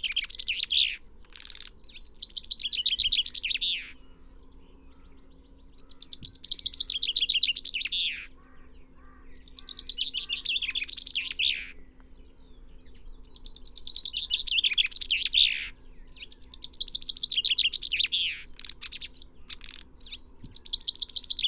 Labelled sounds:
Common Chaffinch (Fringilla coelebs)